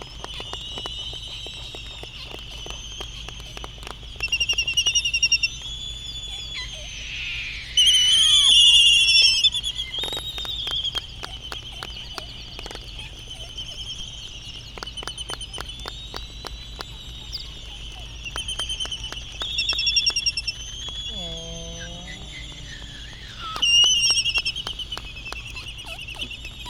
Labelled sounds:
Laysan Albatross (Phoebastria immutabilis)